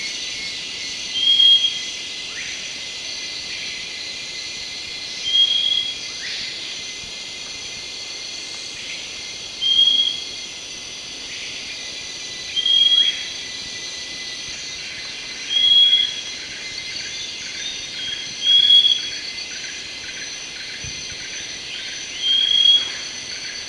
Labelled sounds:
Hairy-backed Bulbul (Tricholestes criniger)
- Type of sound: call
- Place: Khao Ka Chong Water Fall (near ตำบล ช่อง), อำเภอ นาโยง, ตรัง, Thailand
- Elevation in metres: 70
- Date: 1984-06-18 09:30
- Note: Two birds, with more, silent birds nearby. In undergrowth of forest above river